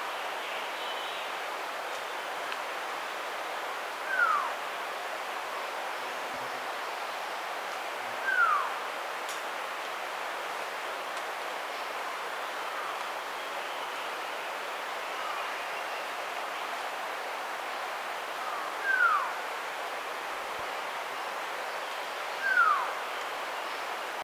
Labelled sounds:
Bar-tailed Trogon (Apaloderma vittatum)
- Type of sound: song